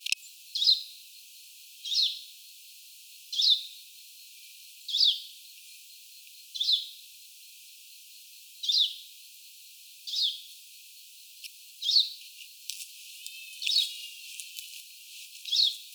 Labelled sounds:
Painted Whitestart (Myioborus pictus)
- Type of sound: call
- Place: Mount Lemmon, Pima County, Arizona, United States
- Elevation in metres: 2800
- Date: 2015-09-14 18:00